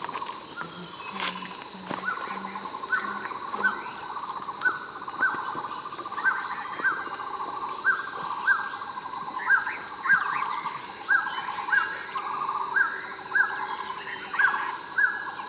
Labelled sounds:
Taiwan Partridge (Arborophila crudigularis)
- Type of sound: song
- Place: Zhongliao Township, Taiwan
- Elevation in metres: 600
- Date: 2020-05-15 08:00